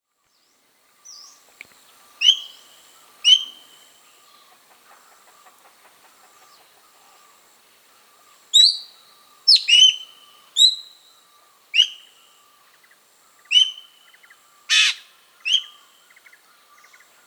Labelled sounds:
Hair-crested Drongo (Dicrurus hottentottus)
- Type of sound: song
- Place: Communist Camp Area, Phu Hin Rong Kla National Park, Thailand
- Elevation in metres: 1300
- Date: 2014-12-18 17:00
- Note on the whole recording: Same birds as XC210559